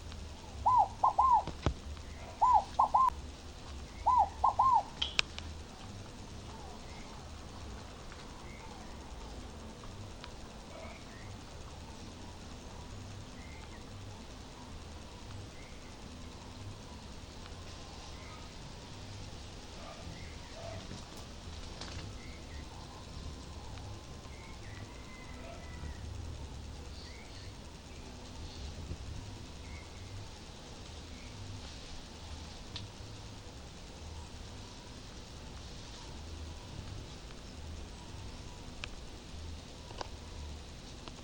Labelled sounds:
Scaled Dove (Columbina squammata)
- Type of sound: song